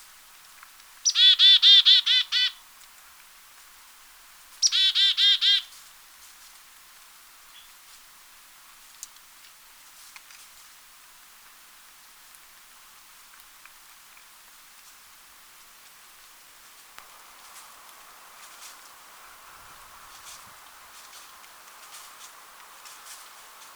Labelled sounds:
Black-capped Chickadee (Poecile atricapillus)
- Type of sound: call